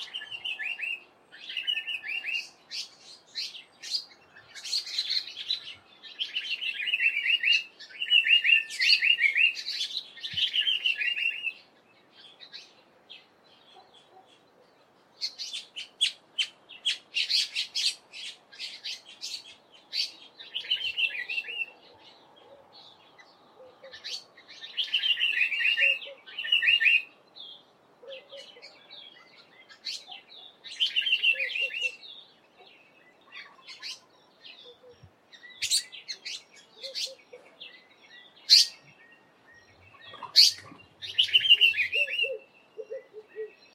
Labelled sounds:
African Paradise Flycatcher (Terpsiphone viridis)
- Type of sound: song